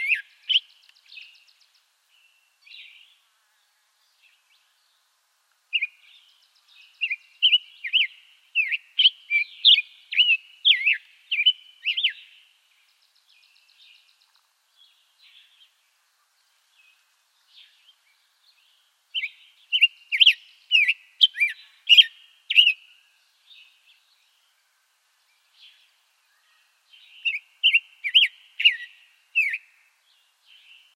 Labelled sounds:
Hepatic Tanager (Piranga hepatica)
- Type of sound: song